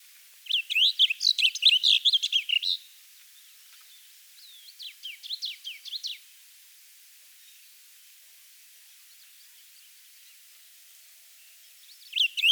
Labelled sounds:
Blue Grosbeak (Passerina caerulea)
- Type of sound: song
- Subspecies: eurhyncha
- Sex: male
- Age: adult
- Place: Mexico City, Federal District, laguna de San Gregorio Atpulco, Mexico
- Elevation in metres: 2200
- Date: 2020-07-20 07:30